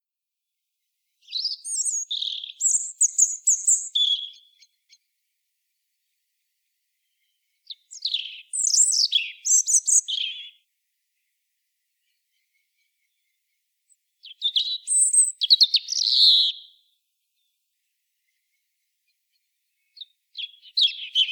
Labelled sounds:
European Robin (Erithacus rubecula)
- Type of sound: song
- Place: Essen-Werden, Ruhrgebiet, Nordrhein-Westfalen, Germany
- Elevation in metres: 90
- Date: 2017-02-12 07:11